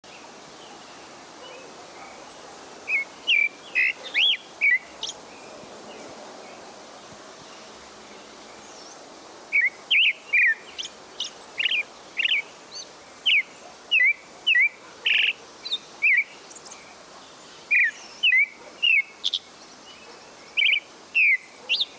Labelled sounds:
Creamy-bellied Thrush (Turdus amaurochalinus)
- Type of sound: song
- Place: Campo Mourão, estado do Paraná., Brazil
- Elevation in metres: 500
- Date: 2018-12-20 10:30